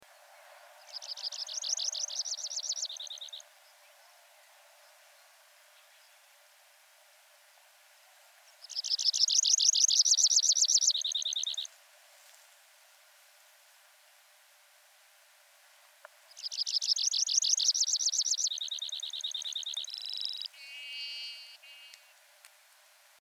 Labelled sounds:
Ochre-breasted Pipit (Anthus nattereri)
- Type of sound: song
- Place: São João Del Rei, São João Del Rei, Minas Gerais, Brazil
- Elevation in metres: 1060
- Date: 2013-11-17 07:35
- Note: Flight song